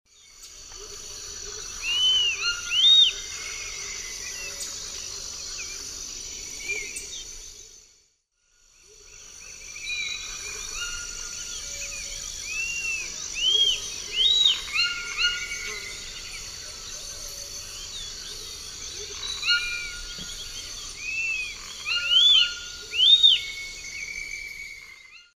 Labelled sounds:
Zimmer's Flatbill (Tolmomyias assimilis)
- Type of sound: song
- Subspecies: obscuriceps
- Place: Sucumbíos: 'La Selva Jungle Lodge', n bank Río Napo, Ecuador
- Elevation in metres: 220